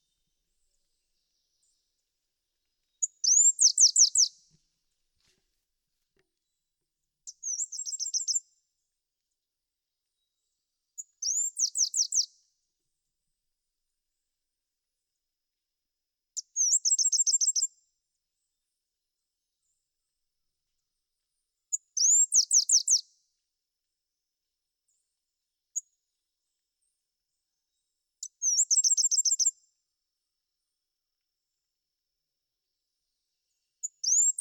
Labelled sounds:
Rufous-capped Brushfinch (Atlapetes pileatus)
- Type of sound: song